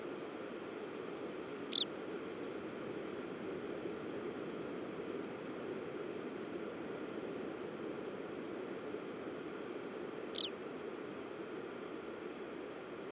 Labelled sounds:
Tawny Pipit (Anthus campestris)
- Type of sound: call
- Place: Notre-Dame-de-Monts, Vendée, Pays de la Loire, France
- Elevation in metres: 0
- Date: 2016-06-21 21:00
- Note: Coastal dune